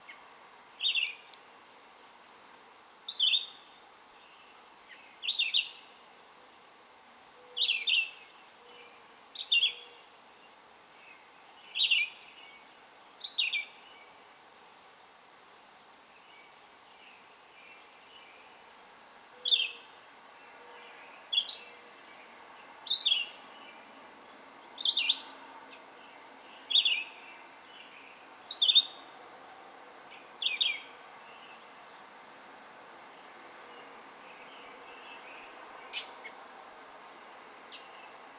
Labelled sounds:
Red-eyed Vireo (Vireo olivaceus)
- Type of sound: song
- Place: La Malbaie, Charlevoix-Est, Québec, Canada
- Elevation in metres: 0
- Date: 2017-06-09 06:00